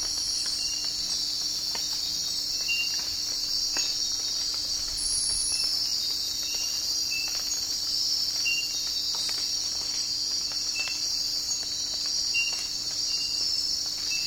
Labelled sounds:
Spectacled Owl (Pulsatrix perspicillata)